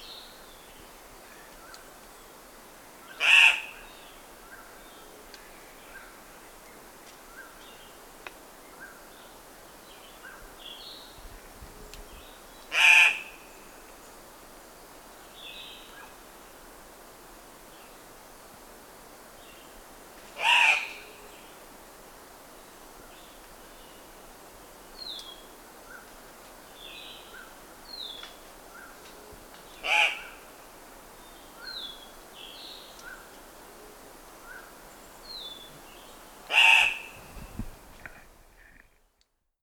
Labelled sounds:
Andean Cock-of-the-rock (Rupicola peruvianus)
- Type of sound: song